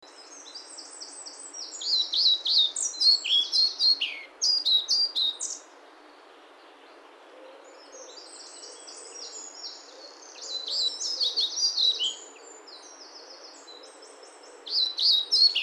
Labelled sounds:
European Pied Flycatcher (Ficedula hypoleuca)
- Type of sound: song
- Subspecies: hypoleuca
- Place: Padley Gorge, Derbyshire, United Kingdom
- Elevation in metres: 260
- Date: 2009-05-25 08:00